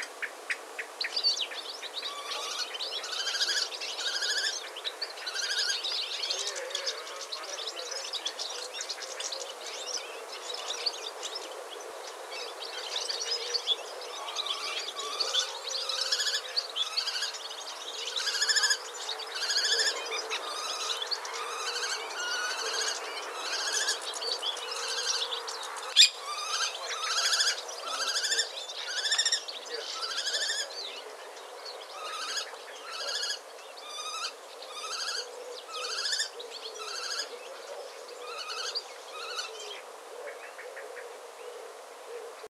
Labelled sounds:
Common Kestrel (Falco tinnunculus)
- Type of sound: call